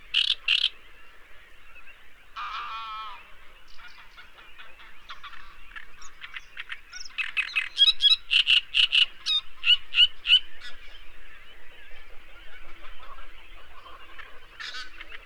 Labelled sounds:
Great Reed Warbler (Acrocephalus arundinaceus)
- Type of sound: song